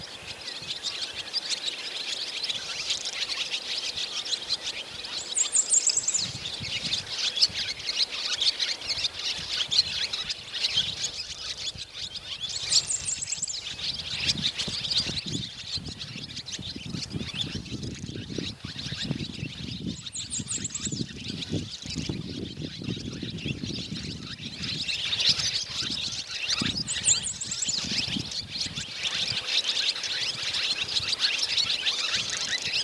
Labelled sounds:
Barn Swallow (Hirundo rustica)
- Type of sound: call
- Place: Loess Bluffs National Wildlife Refuge, Holt County, Missouri, United States
- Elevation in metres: 260
- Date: 2020-05-12 07:00